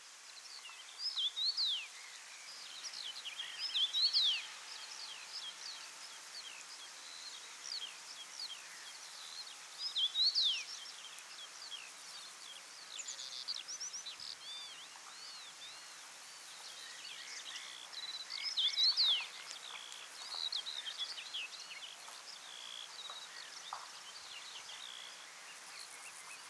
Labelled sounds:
Common Rosefinch (Carpodacus erythrinus)
- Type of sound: song